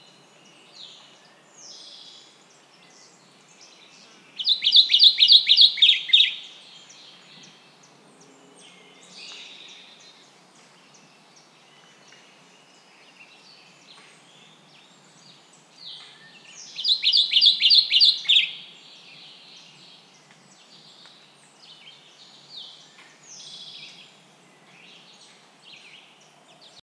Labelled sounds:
Kentucky Warbler (Geothlypis formosa)
- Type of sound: song